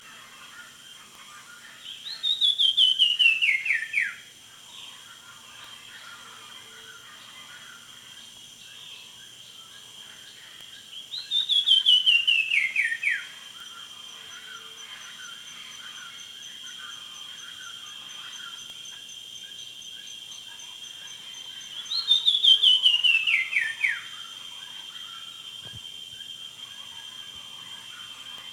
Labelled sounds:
Sumichrast's Wren (Hylorchilus sumichrasti)
- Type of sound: song
- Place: Vega del Sol area, Oaxaca, Mexico
- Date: 2003-04-17 09:00
- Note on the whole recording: ID certainty 100%. (Archiv. tape 169 side A track 8 seq. A)